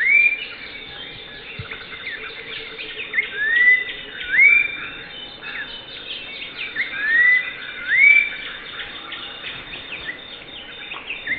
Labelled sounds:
Tanzanian Illadopsis (Illadopsis distans)